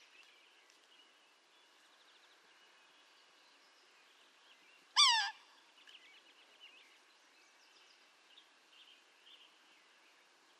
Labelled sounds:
Red-naped Sapsucker (Sphyrapicus nuchalis)
- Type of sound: call